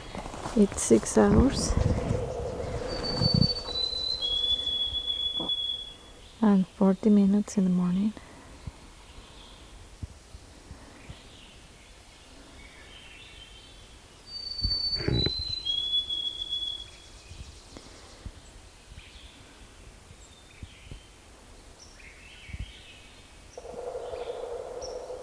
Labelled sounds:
White-throated Sparrow (Zonotrichia albicollis)